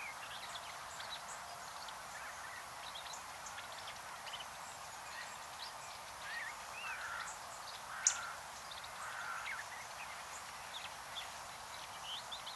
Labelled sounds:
Common Blackbird (Turdus merula)
- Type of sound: subsong